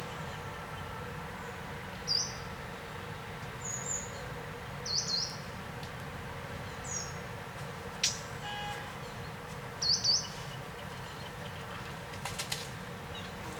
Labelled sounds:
Coal Tit (Periparus ater)
- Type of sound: call
- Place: Montpellier, Hérault, Occitanie, France
- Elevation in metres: 40
- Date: 2021-12-31 16:38